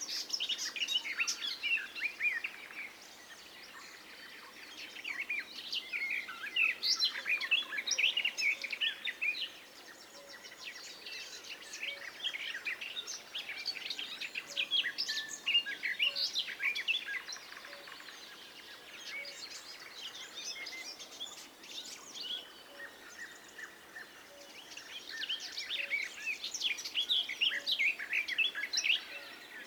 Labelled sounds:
Garden Warbler (Sylvia borin)
- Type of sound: song